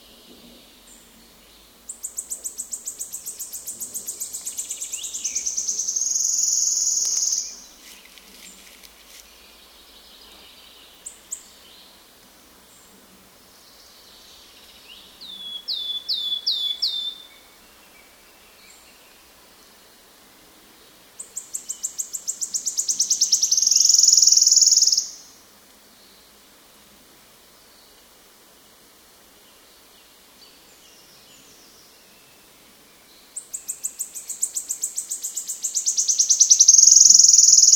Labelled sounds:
Wood Warbler (Phylloscopus sibilatrix)
- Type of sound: song